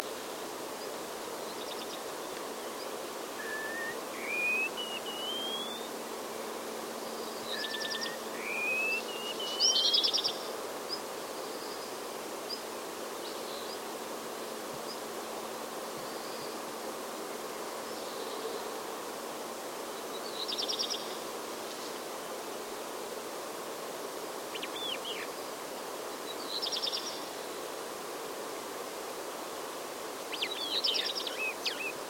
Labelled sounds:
Wallcreeper (Tichodroma muraria)
- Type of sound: call, song
- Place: Arbéost, Hautes-Pyrénées, Occitanie, France
- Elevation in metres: 1400
- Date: 2019-03-27 09:00